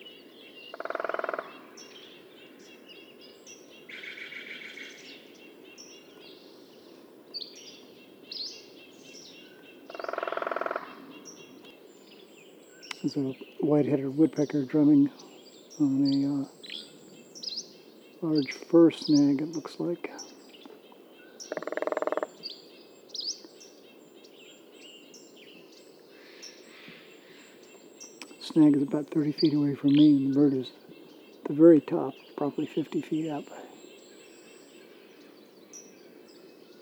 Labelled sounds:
American Dusky Flycatcher (Empidonax oberholseri)
- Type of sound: song